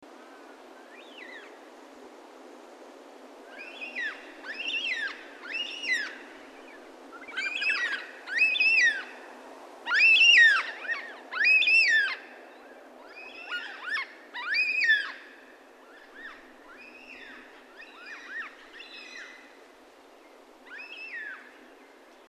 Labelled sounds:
Carnaby's Black Cockatoo (Zanda latirostris)
- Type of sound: Call
- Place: Stirling Range NP, WA, Australia
- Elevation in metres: 230
- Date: 2009-10-22